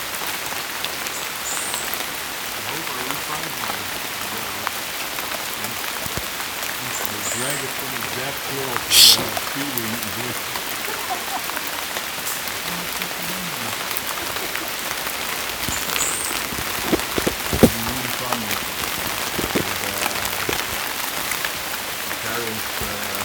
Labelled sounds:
Black-and-gold Tanager (Bangsia melanochlamys)
- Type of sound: song